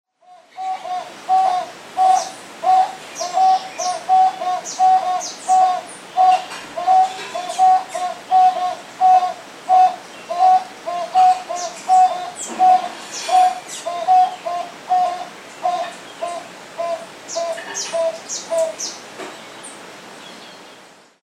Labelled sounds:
Toucan Barbet (Semnornis ramphastinus)
- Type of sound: duet, song
- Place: El Descanso, km55, Valle de Anchicaya, Colombia
- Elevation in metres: 1300
- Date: 2023-05-11 08:00